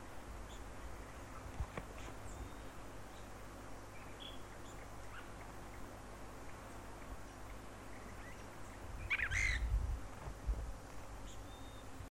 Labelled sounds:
Swainson's Flycatcher (Myiarchus swainsoni)
- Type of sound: call